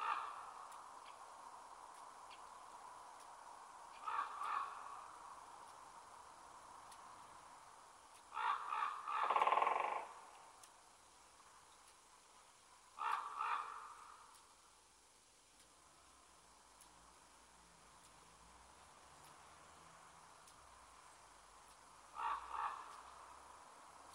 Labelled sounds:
Great Spotted Woodpecker (Dendrocopos major)